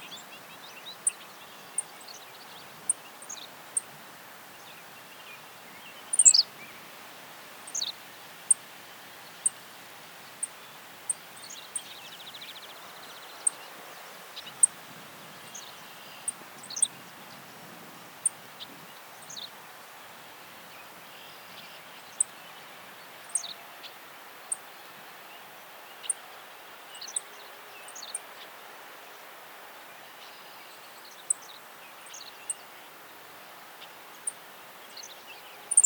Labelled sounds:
Henslow's Sparrow (Centronyx henslowii)